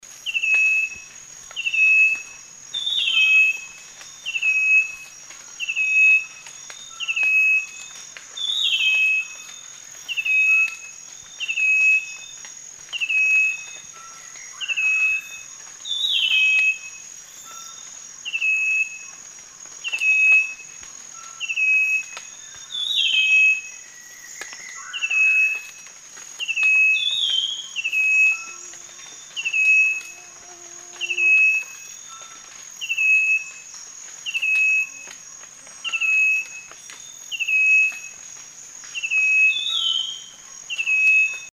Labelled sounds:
Striped Wren-Babbler (Kenopia striata)
- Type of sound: song
- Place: Kinabatangan Jungle Camp, Lower Kinabatangan River, Sabah, Borneo, Malaysia
- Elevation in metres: 20
- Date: 2008-06-19